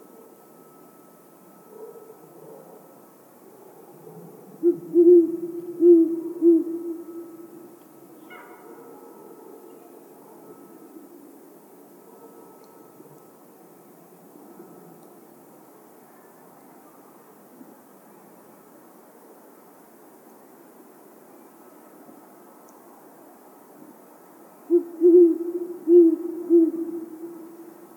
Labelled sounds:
Great Horned Owl (Bubo virginianus)
- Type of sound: call
- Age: adult
- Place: Brookline, Hillsborough County, New Hampshire, United States
- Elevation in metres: 70
- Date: 2021-01-01 18:30